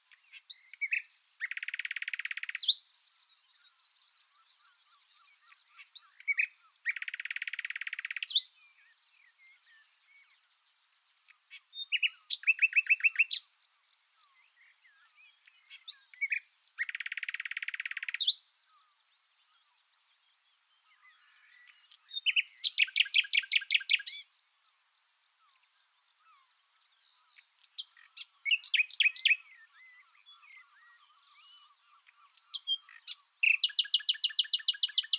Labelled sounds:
Common Nightingale (Luscinia megarhynchos)
- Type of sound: song